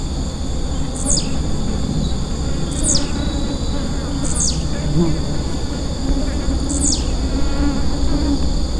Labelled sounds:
Blue-black Grassquit (Volatinia jacarina)
- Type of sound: song
- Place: San Lorenzo de Pampa, Beni, BO, Bolivia
- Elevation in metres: 150
- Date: 2005-11-12 15:28
- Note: track T402. Habitat: Cerrado grassland. Weather: Overcast. Perch height: ?m. Distance to observer: ?m. Id-ed by: Voice; not seen. Sex of main vocalizer: ?. Number vocalizing: 1